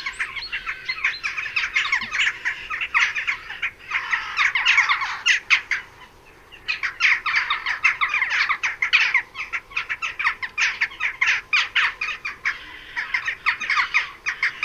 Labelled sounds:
Western Jackdaw (Coloeus monedula)
- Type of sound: call